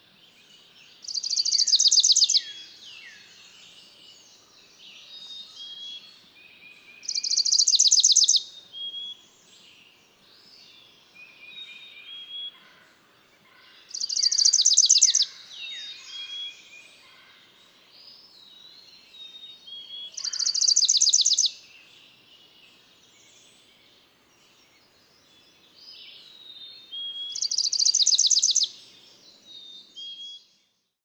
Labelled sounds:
Cerulean Warbler (Setophaga cerulea)